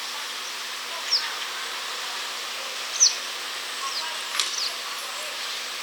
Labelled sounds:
Western Yellow Wagtail (Motacilla flava)
- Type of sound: flight call
- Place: Premià de Mar, Spain
- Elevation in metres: 0
- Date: 2021-09-02 20:30